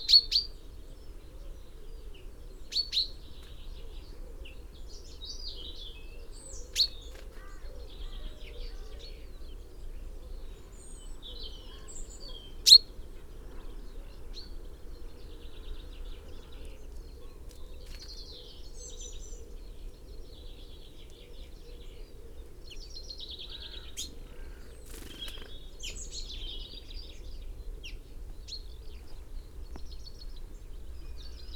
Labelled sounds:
Common Chaffinch (Fringilla coelebs)